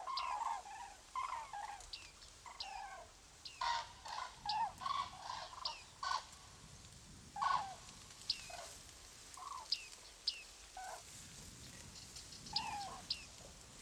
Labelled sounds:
Bearded Reedling (Panurus biarmicus)